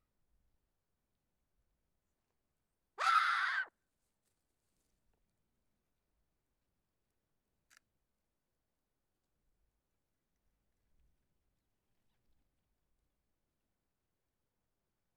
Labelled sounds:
Brown Skua (Stercorarius antarcticus)